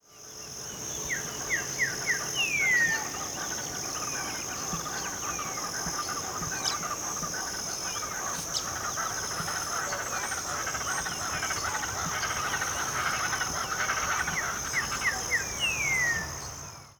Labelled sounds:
Blue-grey Saltator (Saltator coerulescens)
- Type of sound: song
- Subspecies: azarae
- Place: Arutam community, Ecuador
- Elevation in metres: 950
- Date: 2013-10-31 09:00